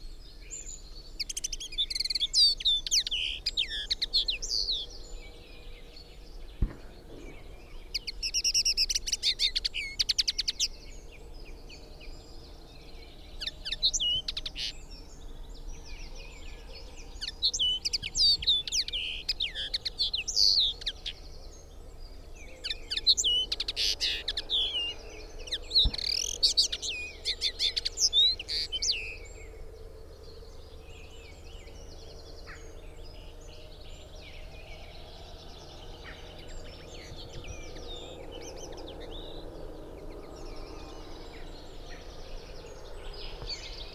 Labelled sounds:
Common Linnet (Linaria cannabina)
- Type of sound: song